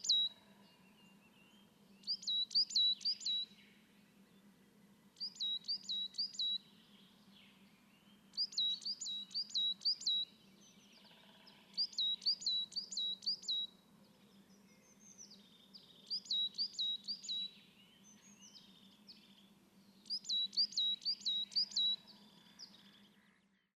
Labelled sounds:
Coal Tit (Periparus ater)
- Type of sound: song